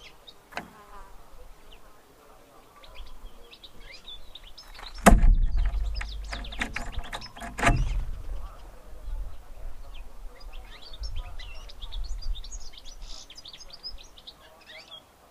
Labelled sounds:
European Goldfinch (Carduelis carduelis)